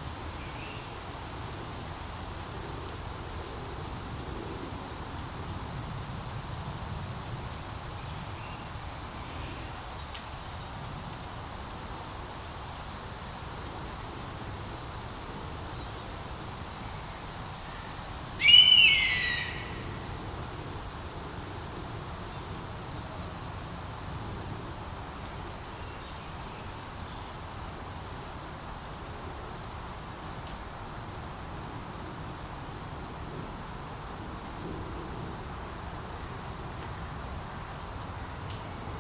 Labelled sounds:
European Honey Buzzard (Pernis apivorus)